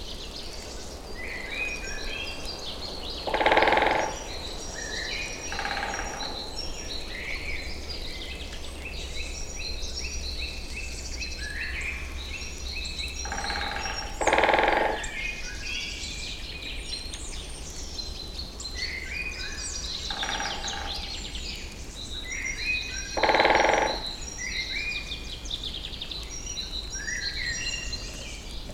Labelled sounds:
Great Spotted Woodpecker (Dendrocopos major)